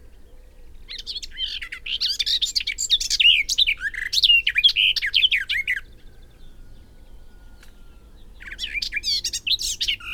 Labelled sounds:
Garden Warbler (Sylvia borin)
- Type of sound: song